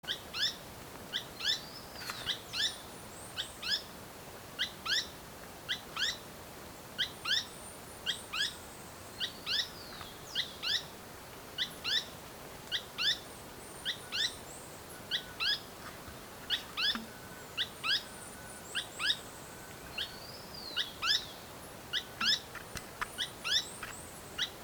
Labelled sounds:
Azara's Spinetail (Synallaxis azarae)
- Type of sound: song
- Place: Mesenia Santa Ines, Andes Antioquia, Colombia
- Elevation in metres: 2400
- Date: 2014-06-29 09:00